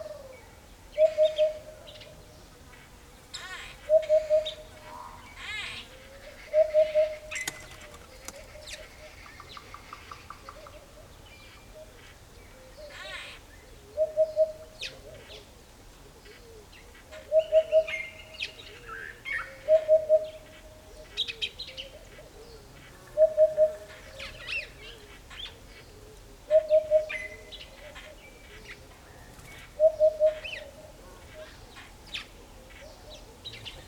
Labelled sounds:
African Hoopoe (Upupa africana)
- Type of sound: song